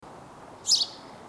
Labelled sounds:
House Sparrow (Passer domesticus)
- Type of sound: song
- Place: Lafayette, Colorado, United States
- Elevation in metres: 1650
- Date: 2014-02-28 08:58